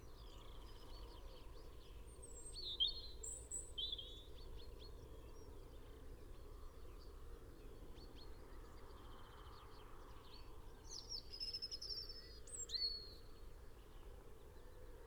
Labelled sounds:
European Robin (Erithacus rubecula)
- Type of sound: song
- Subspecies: melophilus
- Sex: male
- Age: adult
- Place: Ryedale District (near Helperthorpe), North Yorkshire, England, United Kingdom
- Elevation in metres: 80
- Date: 2022-03-25 06:11